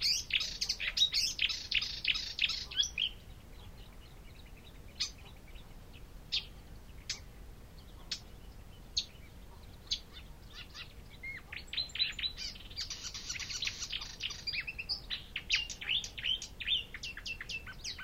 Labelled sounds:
Marsh Warbler (Acrocephalus palustris)
- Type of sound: song